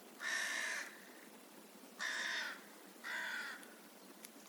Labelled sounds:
Hooded Crow (Corvus cornix)
- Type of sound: flight call
- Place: Stintino, Sardinia, Italy
- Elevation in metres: 60
- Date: 2009-01-01 09:00